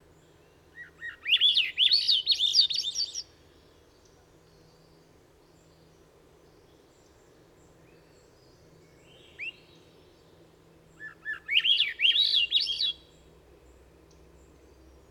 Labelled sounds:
Swainson's Thrush (Catharus ustulatus)
- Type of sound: song
- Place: Porpoise Bay (near Sechelt), Sunshine Coast Regional District, British Columbia, Canada
- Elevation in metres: 30
- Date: 2000-07-18 06:00